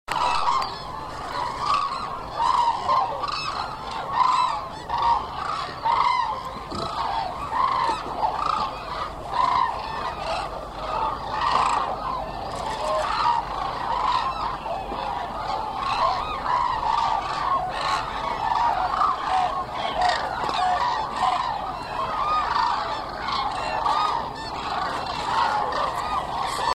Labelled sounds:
Hooded Crane (Grus monacha)
- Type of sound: call, flight call
- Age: juvenile
- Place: Arasaki Crane Center, Kagoshima Prefecture, Japan
- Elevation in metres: 0
- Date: 2014-02-16 09:00
- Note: Feeding flocks at Arasaki, 4 White-naped Cranes flew by nearer the start of the cut, the deeper call; the short raspy notes are young Hooded Cranes